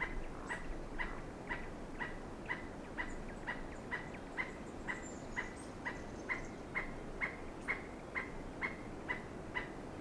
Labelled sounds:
White-throated Toucanet (Aulacorhynchus albivitta)
- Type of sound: song